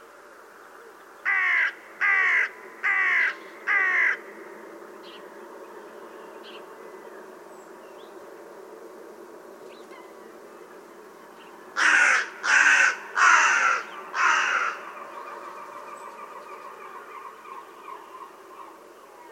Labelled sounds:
Hooded Crow (Corvus cornix)
- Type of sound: song
- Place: Straumsbukta SNI, Norway
- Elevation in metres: 20
- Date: 2012-05-07 05:45